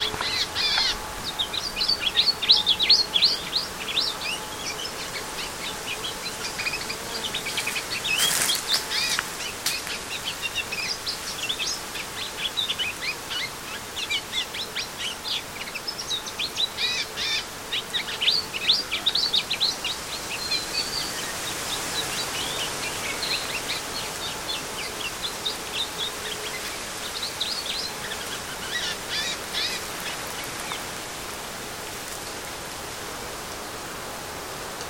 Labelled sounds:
Hawaii Amakihi (Chlorodrepanis virens)
- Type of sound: subsong
- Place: Kipuka 21, Big Island, Hawaii, United States
- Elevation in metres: 1700
- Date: 2017-08-20 11:20